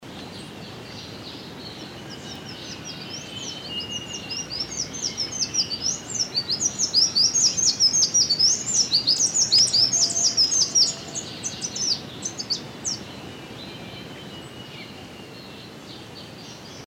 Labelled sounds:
Spectacled Whitestart (Myioborus melanocephalus)
- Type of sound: song
- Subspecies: ruficoronatus
- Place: Carchi: Loma Laurel, Ecuador
- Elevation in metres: 2350
- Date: 1997-08-13